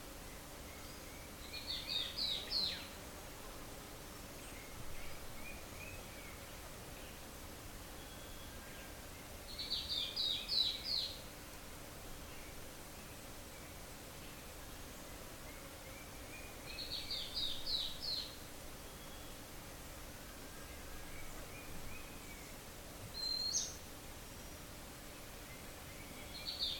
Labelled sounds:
Black-throated Antbird (Myrmophylax atrothorax)